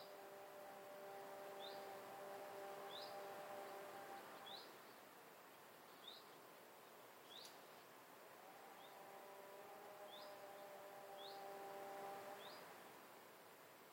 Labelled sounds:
Common Chiffchaff (Phylloscopus collybita)
- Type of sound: call